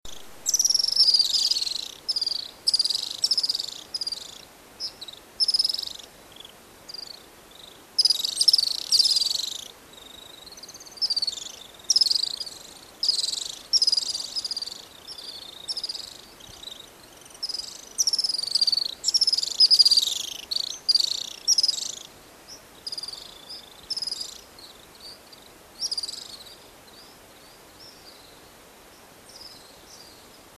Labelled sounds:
Little Swift (Apus affinis)
- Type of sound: Call, Song
- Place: American Campsite, Langano, Ethiopia
- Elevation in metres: 1666
- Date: 2010-02-27
- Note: Breeding flock near nests in cave